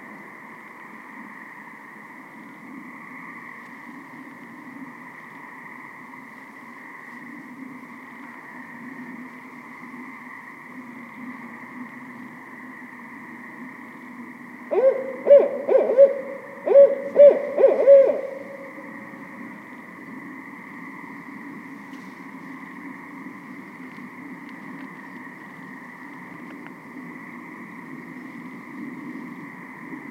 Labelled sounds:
Barred Owl (Strix varia)
- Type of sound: call